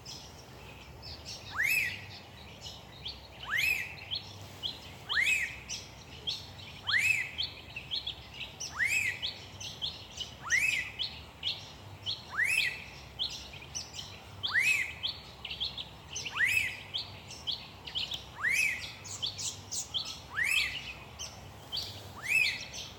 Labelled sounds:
Blue-faced Honeyeater (Entomyzon cyanotis)
- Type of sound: dawn song